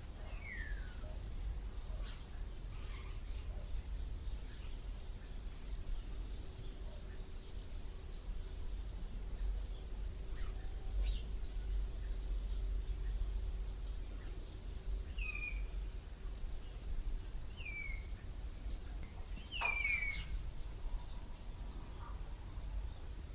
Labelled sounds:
Spotless Starling (Sturnus unicolor)